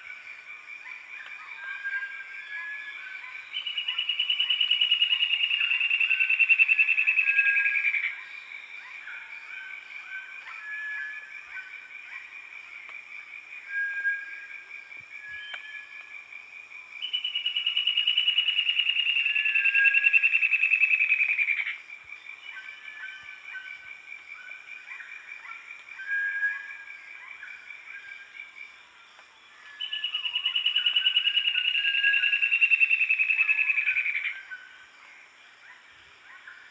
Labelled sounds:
White-browed Antbird (Myrmoborus leucophrys)